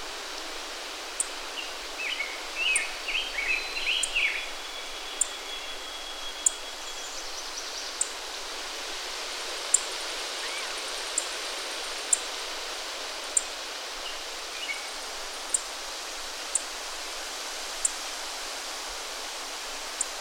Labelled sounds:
Rose-breasted Grosbeak (Pheucticus ludovicianus)
- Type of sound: Recorded on a Marantz PMD661 recorder using a Sennheiser ME66 microphone. playback-used:no